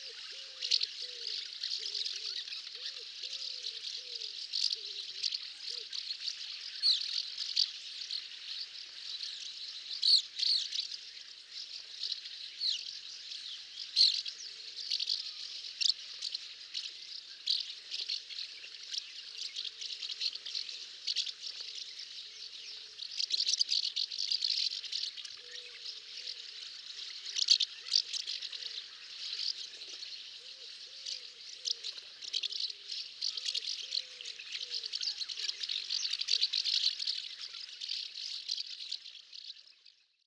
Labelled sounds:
Common House Martin (Delichon urbicum)